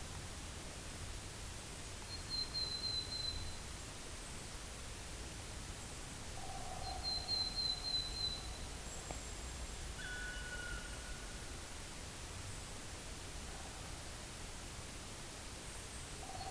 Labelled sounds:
Willow Tit (Poecile montanus)
- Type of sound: song